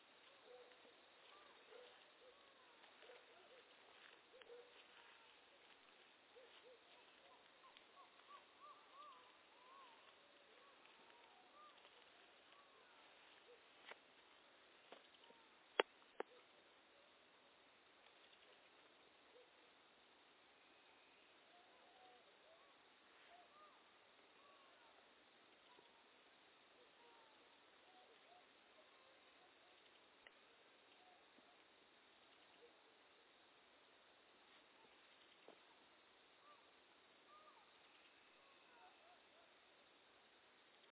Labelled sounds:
Collared Forest Falcon (Micrastur semitorquatus)
- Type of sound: call
- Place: Crooked Tree, Belize District, Belize
- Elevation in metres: 20
- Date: 2016-01-12 20:00
- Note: No modifications. Pine/oak savanna habitat near Crooked Tree, Belize. It was dark when I recorded this